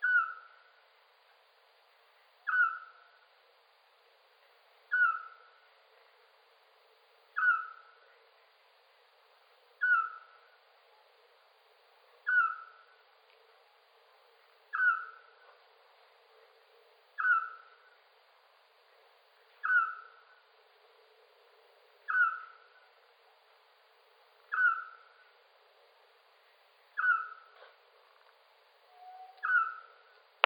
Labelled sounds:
Eurasian Scops Owl (Otus scops)
- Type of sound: song